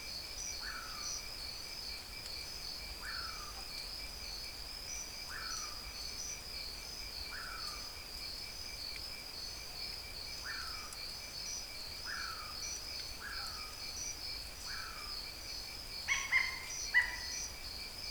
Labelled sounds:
Ocellated Poorwill (Nyctiphrynus ocellatus)
- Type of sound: song